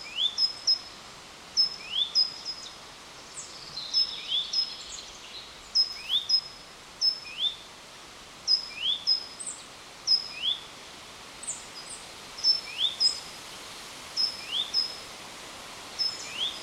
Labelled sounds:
Great Tit (Parus major)
- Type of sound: song